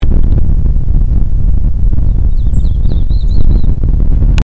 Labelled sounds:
Bahama Warbler (Setophaga flavescens)
- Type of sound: song
- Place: The Y, Bahamas
- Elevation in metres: 10
- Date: 2014-12-07 09:30
- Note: unfortunately, I had left my cord to link my microphone and recorder. Thus, I was recording with the built-in Olympus speakers. I only put these on as they are the first for xeno-canto